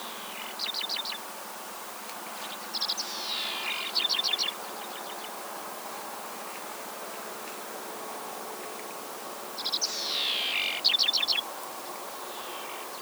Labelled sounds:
Puna Pipit (Anthus brevirostris)